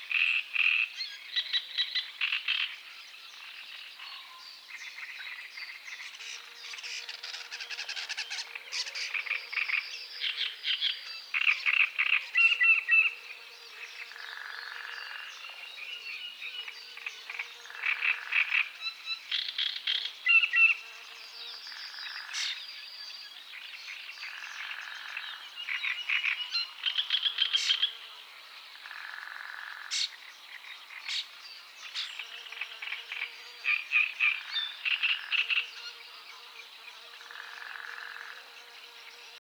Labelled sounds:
Great Reed Warbler (Acrocephalus arundinaceus)